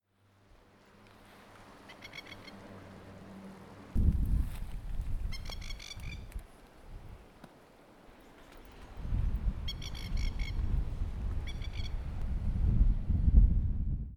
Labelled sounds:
Masked Lapwing (Vanellus miles)
- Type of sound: alarm call
- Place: Lac d'aéroport de Tanna, Vanuatu
- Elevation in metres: 10
- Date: 2020-10-17 09:30